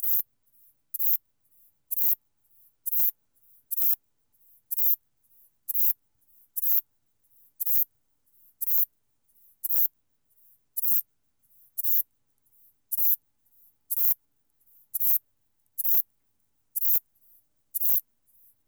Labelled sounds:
Ephippiger diurnus
- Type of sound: calling song